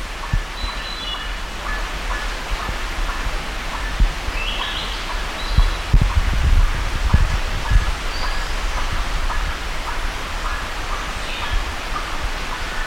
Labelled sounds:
Cauca Guan (Penelope perspicax)